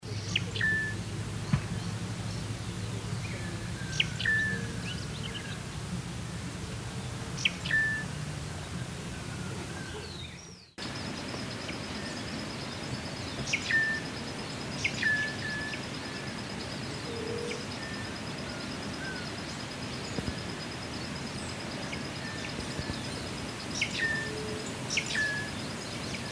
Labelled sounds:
Black-and-white Tanager (Conothraupis speculigera)
- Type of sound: song
- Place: Azuay: upper Yunguilla Valley, Ecuador
- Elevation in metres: 1650
- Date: 2004-02-27 08:38